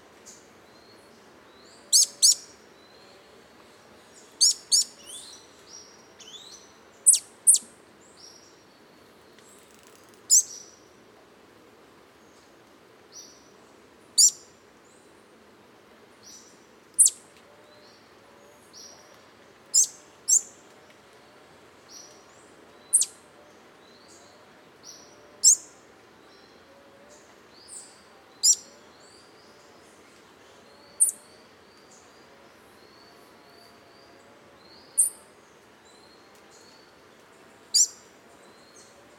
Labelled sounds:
Yellow-crested Tanager (Loriotus rufiventer)